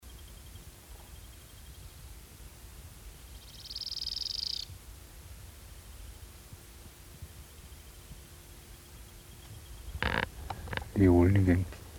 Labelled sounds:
Streak-backed Canastero (Asthenes wyatti)
- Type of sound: call, song, song and calls
- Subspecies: sanctaemartae
- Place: Cesar/Magdalena: 5 km NNW Nabusimake, Sierra Nevada de Santa Marta, Colombia
- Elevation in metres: 2850
- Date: 2007-02-19 05:55